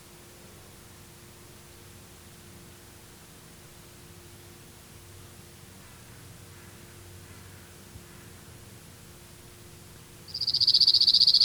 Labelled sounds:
Cirl Bunting (Emberiza cirlus)